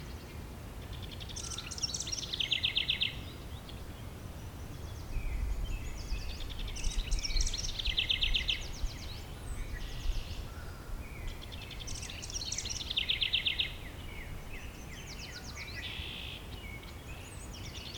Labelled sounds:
House Wren (Troglodytes aedon)
- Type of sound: song